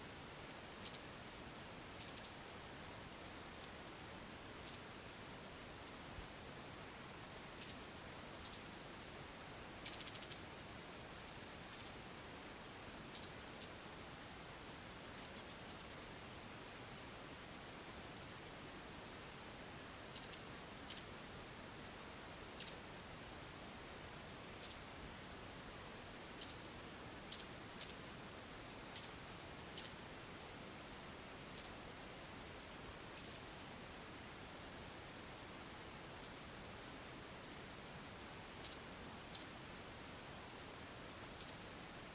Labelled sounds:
Long-tailed Tit (Aegithalos caudatus)
- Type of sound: call